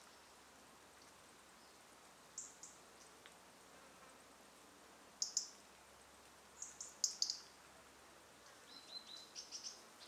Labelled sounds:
European Robin (Erithacus rubecula)
- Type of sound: call